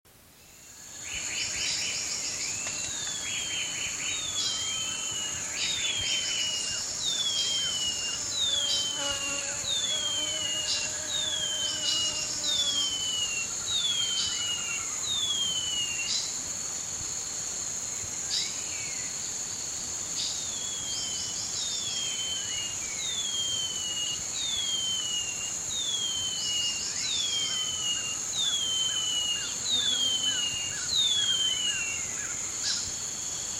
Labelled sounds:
Brown-headed Greenlet (Hylophilus brunneiceps)
- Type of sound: song
- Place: San Carlos del Rio Negro, Amazonas, Venezuela
- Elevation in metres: 119
- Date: 1985-04-22